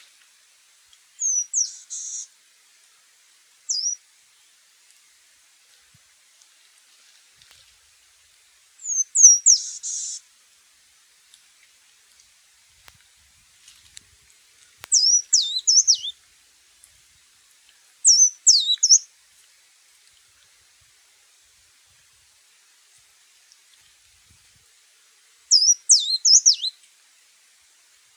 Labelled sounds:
Fairy Flycatcher (Stenostira scita)
- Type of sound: song
- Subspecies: rudebecki
- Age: adult
- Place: Dipaleseng Local Municipality (near Greylingstad), Eastvaal District Council, Mpumalanga, South Africa
- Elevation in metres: 1800
- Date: 2021-09-12 08:20